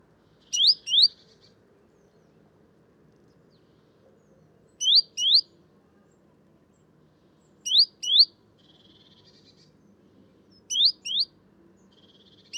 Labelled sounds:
Great Tit (Parus major)
- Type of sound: call, different calls
- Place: Chassey, Côte-d'Or, Bourgogne-Franche-Comté, France
- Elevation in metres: 311
- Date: 2022-02-15 17:49